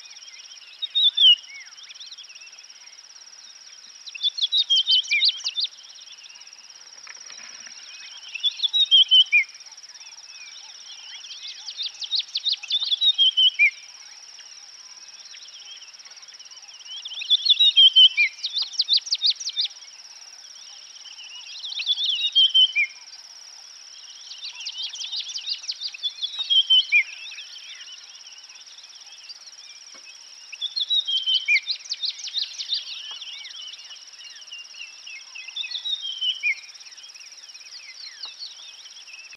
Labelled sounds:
Red-winged Lark (Mirafra hypermetra)
- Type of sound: song
- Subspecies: hypermetra
- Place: Tsavo West National Park, Taita-Taveta County, Kenya
- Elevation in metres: 900
- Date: 2018-12-09 09:18